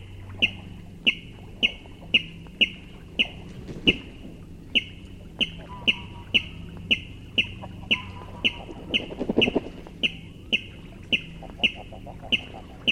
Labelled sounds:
Water Rail (Rallus aquaticus)
- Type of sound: song